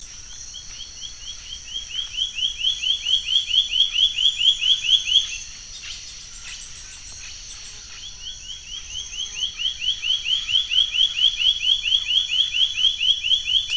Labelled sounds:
Grey-chested Greenlet (Hylophilus semicinereus)
- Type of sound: song
- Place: Carajás, Salobo area, Pará, Brazil
- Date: 2005-01-15 10:30
- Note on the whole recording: ID certainty 100%. (Archiv. tape 354 side B track 35 seq. A)